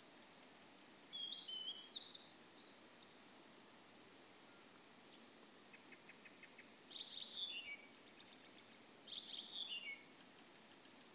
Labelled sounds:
Blyth's Reed Warbler (Acrocephalus dumetorum)
- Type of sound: song